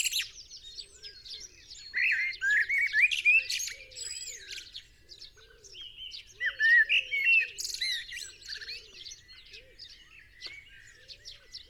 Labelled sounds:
Common Blackbird (Turdus merula)
- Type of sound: song